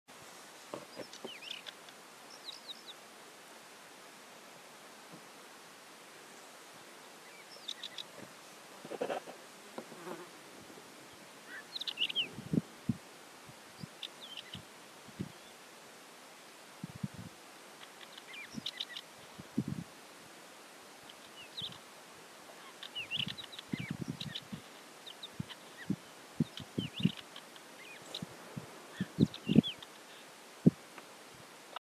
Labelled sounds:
Finsch's Wheatear (Oenanthe finschii)
- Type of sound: call, song
- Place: Eastern Province, Saudi Arabia
- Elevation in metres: 460
- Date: 2016-01-29 11:00